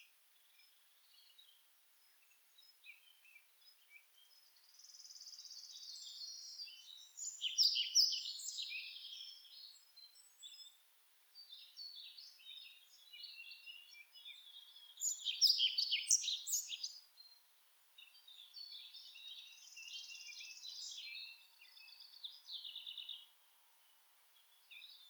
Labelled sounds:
European Pied Flycatcher (Ficedula hypoleuca)
- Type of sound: song